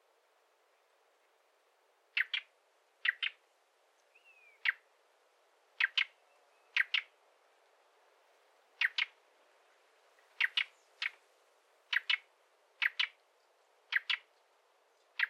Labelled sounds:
Plain-tailed Wren (Pheugopedius euophrys)